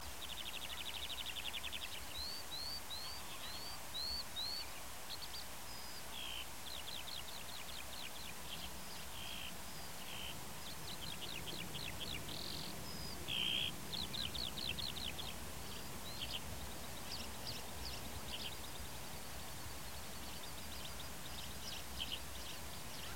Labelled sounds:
Eurasian Skylark (Alauda arvensis)
- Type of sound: song
- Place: TISNES, TROMSOE, Norway
- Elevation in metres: 20
- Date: 2011-05-10 08:00
- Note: ZOOM h4